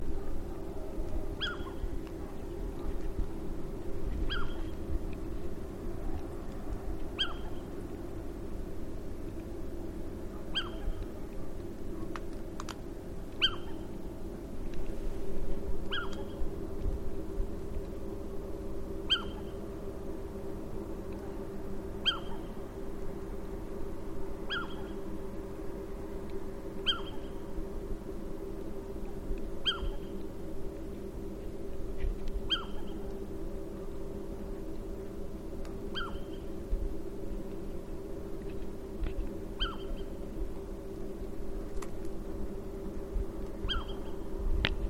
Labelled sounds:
Little Owl (Athene noctua)
- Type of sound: call
- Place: Great Britain (near Great Massingham), Norfolk, England, United Kingdom
- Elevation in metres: 80
- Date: 2019-11-10 17:15
- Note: Bird sat on a telegraph pole calling at Dusk